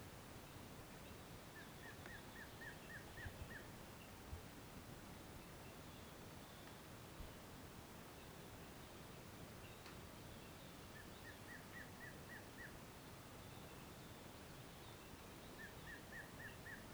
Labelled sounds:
Smoky Bush Tyrant (Myiotheretes fumigatus)
- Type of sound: song